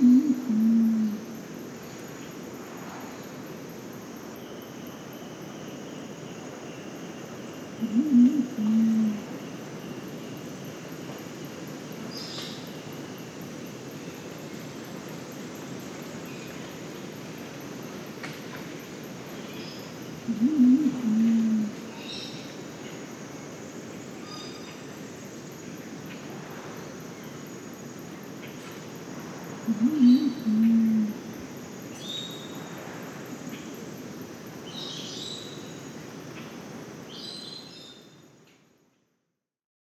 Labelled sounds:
Pinon's Imperial Pigeon (Ducula pinon)
- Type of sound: song